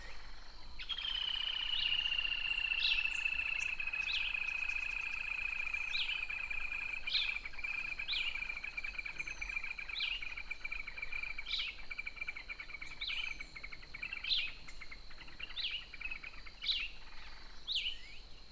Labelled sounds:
Krattrikse (Laterallus viridis)
- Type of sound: song
- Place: RNA Arrierito Antioqueño, Anorí, Antioquia, Colombia
- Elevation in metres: 1650
- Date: 2011-01-28 18:03
- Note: spontaneous song given from unseen individual along partially cleared forest near lodge